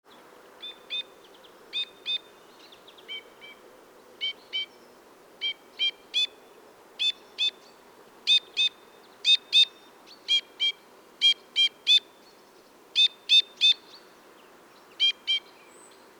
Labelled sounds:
Two-barred Crossbill (Loxia leucoptera)
- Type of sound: call
- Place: Almö, Almnäs Hjo Västergötland, Sweden
- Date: 2011-08-21 08:10
- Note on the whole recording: Red crossbill call 00:33 - 00:40